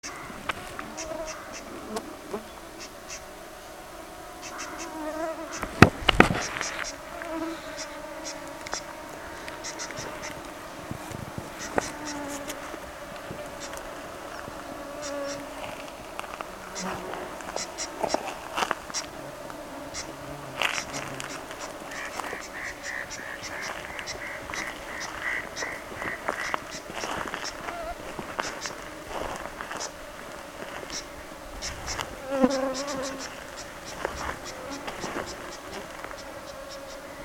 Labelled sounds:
Stejneger's Stonechat (Saxicola stejnegeri)
- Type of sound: alarm call, begging call
- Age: adult, juvenile
- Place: Khonuu, Momskiy Natsional'nyy Ulus, Respublika Sakha (Yakutiya), Russian Federation
- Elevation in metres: 190
- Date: 2018-07-11 09:30